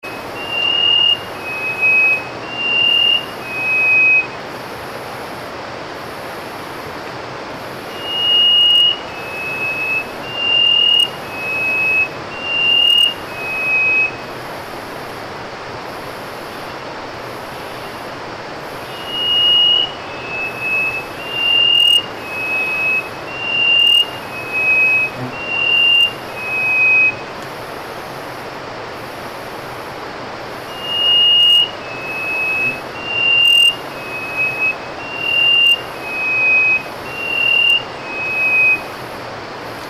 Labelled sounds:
Chestnut-breasted Wren (Cyphorhinus thoracicus)
- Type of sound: song
- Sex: male
- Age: adult
- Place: Guacamayos Ridge, Napo (near, not on ridge itself), Ecuador
- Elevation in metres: 2200
- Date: 2009-08-01 15:00